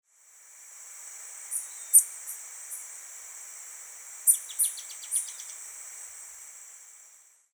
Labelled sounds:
Scarlet-breasted Dacnis (Dacnis berlepschi)
- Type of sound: flight call
- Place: Esmeraldas: Playa de Oro, village and vicinity, Río Santiago, Ecuador
- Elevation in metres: 60
- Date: 1996-05-27